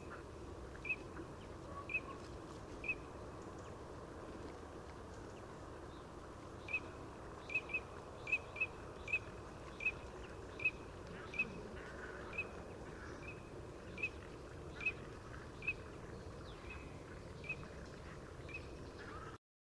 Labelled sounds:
Eurasian Teal (Anas crecca)
- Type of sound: call